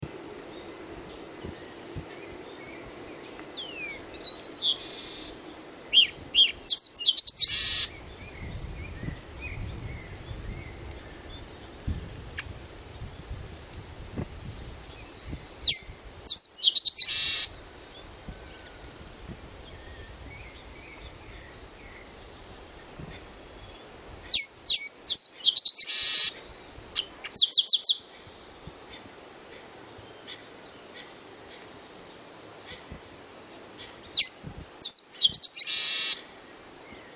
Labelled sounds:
Chestnut-capped Blackbird (Chrysomus ruficapillus)
- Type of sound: song
- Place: Brazil Juiz de Fora, Minas Gerais, Brazil
- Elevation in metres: 700
- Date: 2012-11-03 15:30